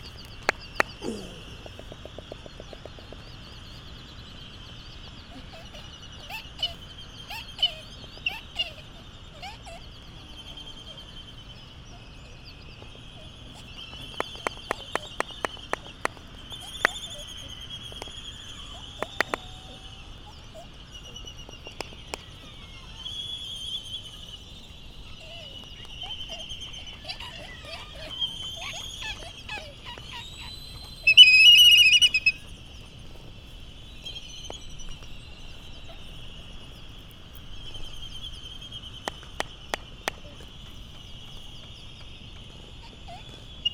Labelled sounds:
Laysan Albatross (Phoebastria immutabilis)